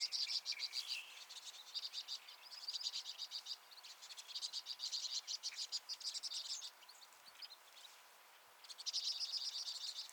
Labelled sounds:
Vinous-throated Parrotbill (Sinosuthora webbiana)
- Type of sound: call
- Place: Hangzhou Shi, Zhejiang Sheng, China
- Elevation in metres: 10
- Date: 2018-12-19 09:00
- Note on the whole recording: High pass filter 2000Hz was used Multiple individuals